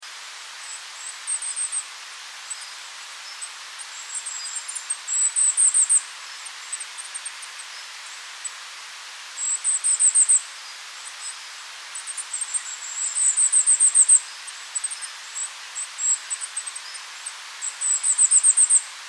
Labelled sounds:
Goldcrest (Regulus regulus)
- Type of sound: call
- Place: Vatel, Friesland, Niedersachsen, Stadtwald, Germany
- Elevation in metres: 20
- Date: 2015-02-14 17:21
- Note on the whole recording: Stadtwald, forest, stand of fir and spruce, in a spruce at an old sandpit, two different call types